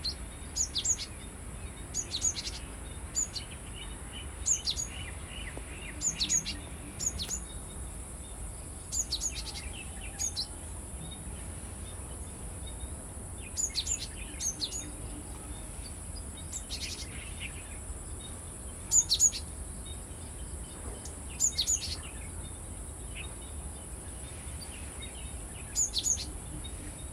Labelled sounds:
Cinereous Tit (Parus cinereus)
- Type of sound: call